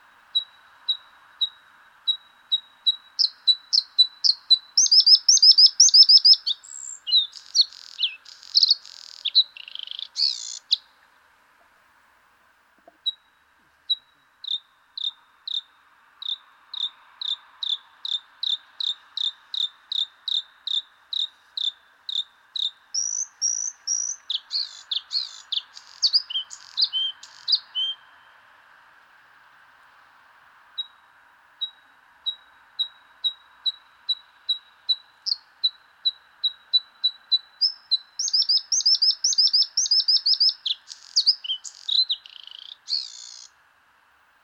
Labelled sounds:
Bluethroat (Luscinia svecica)
- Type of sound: song
- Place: Sandouville, Seine-Maritime, Normandie, France
- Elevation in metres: 0
- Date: 2019-05-01 23:00
- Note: Recorded with Tascam DR05 and parabole Wildtroncis. Aire de la Baie de Seine